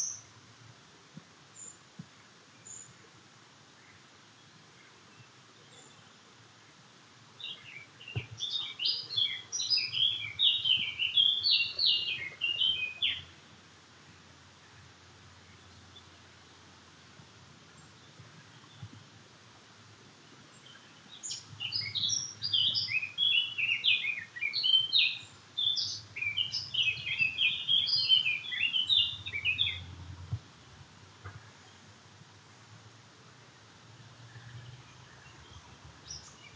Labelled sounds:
Eurasian Blackcap (Sylvia atricapilla)
- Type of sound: song